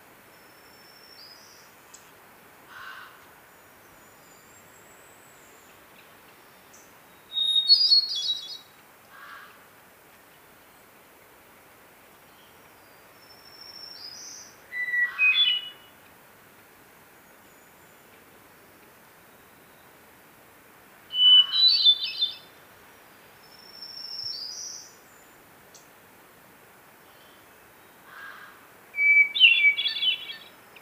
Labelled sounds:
Hermit Thrush (Catharus guttatus)
- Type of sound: song